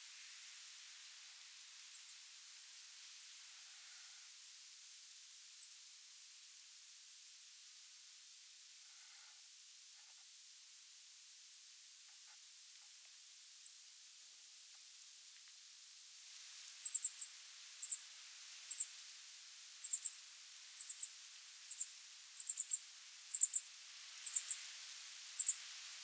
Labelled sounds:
Rock Bunting (Emberiza cia)